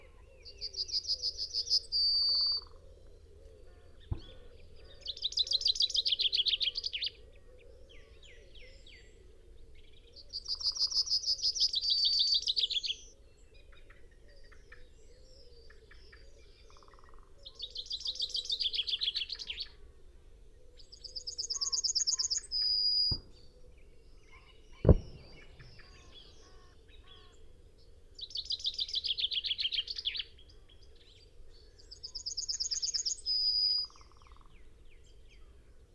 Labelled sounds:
Yellowhammer (Emberiza citrinella)
- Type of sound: song
- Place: Ryedale District (near West Lutton), North Yorkshire, England, United Kingdom
- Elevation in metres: 100
- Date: 2014-03-24 06:02